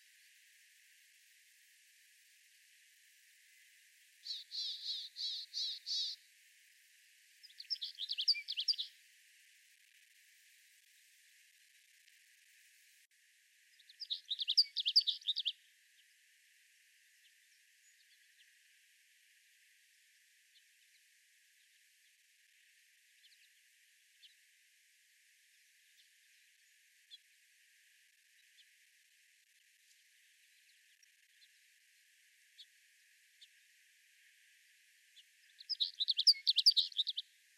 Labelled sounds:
Bell's Sparrow (Artemisiospiza belli)
- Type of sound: song